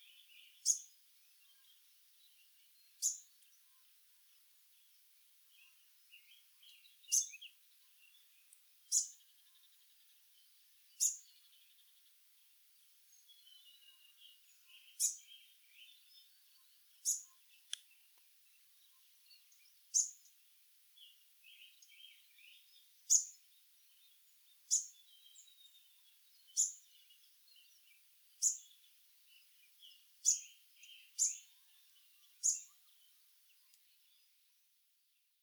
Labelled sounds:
Black-throated Sunbird (Aethopyga saturata)
- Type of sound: call